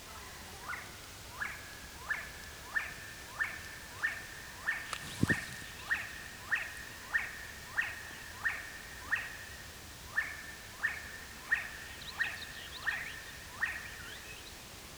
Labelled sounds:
Sand Partridge (Ammoperdix heyi)
- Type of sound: song
- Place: At-Tafilah, Tafiela Qasabah District, Tafilah Governorate, Jordan
- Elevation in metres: 340
- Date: 2023-04-06 08:30